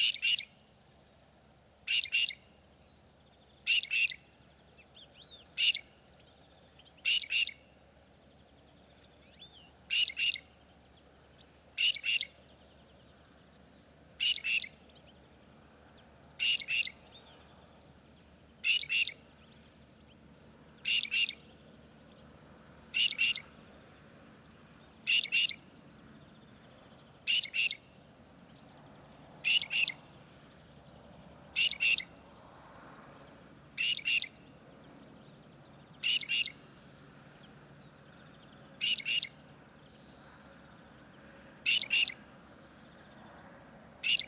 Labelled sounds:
Great Grey Shrike (Lanius excubitor)
- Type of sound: song